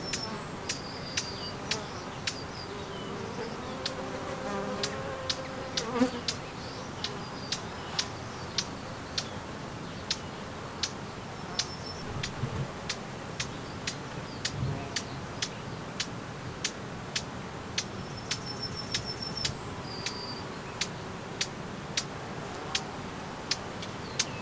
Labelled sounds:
Lesser Whitethroat (Curruca curruca)
- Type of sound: call